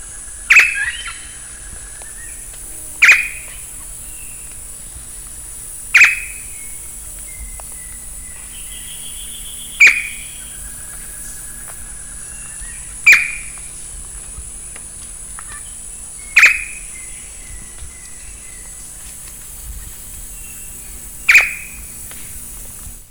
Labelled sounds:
Black-faced Antthrush (Formicarius analis)
- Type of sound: call
- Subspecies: panamensis
- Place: Pipeline Road, Colon, Panama
- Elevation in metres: 100
- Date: 2000-12-24
- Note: Another Black-faced Antthrush singing in background